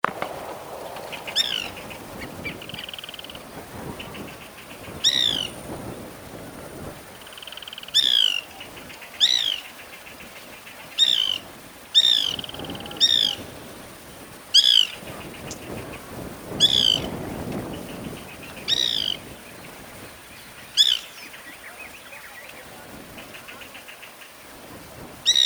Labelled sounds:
White Woodpecker (Melanerpes candidus)
- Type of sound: call
- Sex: female, male
- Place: Poconé, Mato Grosso, Brazil
- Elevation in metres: 120
- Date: 2017-08-20 16:00
- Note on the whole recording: In shrubs along Transpantaneira, adjacent to wetland. Birds seemed to be alarmed but nothing resembling a nest or even a potential cavity was anywhere close. Birds about 30ft away